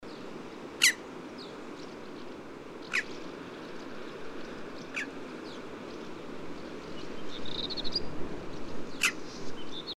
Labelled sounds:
Red-billed Chough (Pyrrhocorax pyrrhocorax)
- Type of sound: call
- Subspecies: centralis
- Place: near Uliastai, Mongolia
- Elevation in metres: 2560
- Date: 2013-05-29 06:51